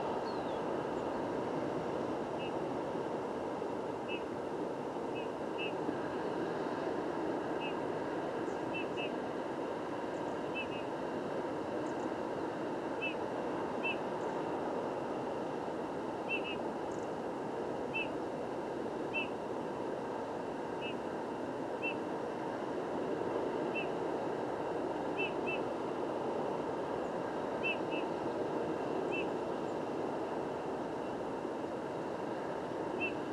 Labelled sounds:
Eurasian Bullfinch (Pyrrhula pyrrhula)